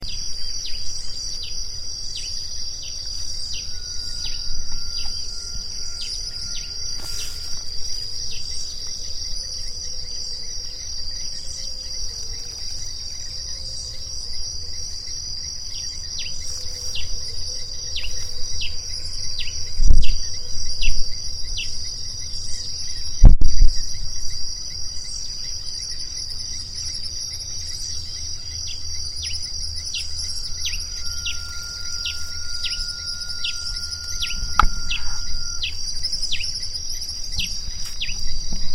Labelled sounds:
White-lined Tanager (Tachyphonus rufus)
- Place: Bacia 69, Santarem, PA, Brazil
- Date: 2011-01-11
- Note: small holder